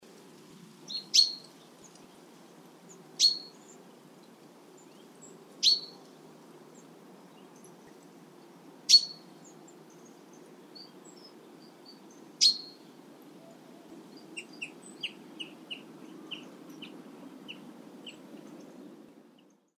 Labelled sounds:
Common Chaffinch (Fringilla coelebs)
- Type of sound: call
- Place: Meijenhof, Meijendel, Wassenaar, ZH, Netherlands
- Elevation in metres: 4
- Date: 2011-09-29 10:00
- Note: 'Chink' and flight call 'tupe' [52.131, 4.342]